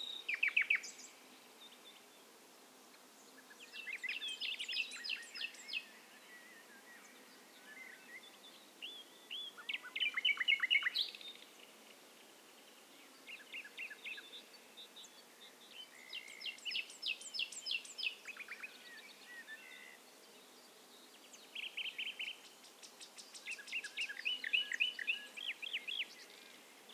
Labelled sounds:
Common Nightingale (Luscinia megarhynchos)
- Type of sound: song